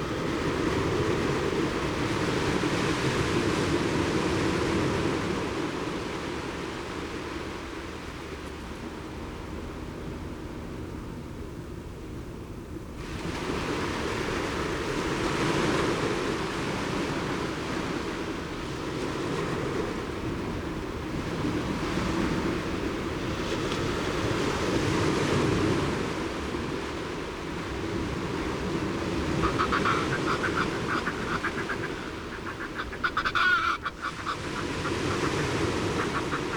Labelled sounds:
Northern Fulmar (Fulmarus glacialis)
- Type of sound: call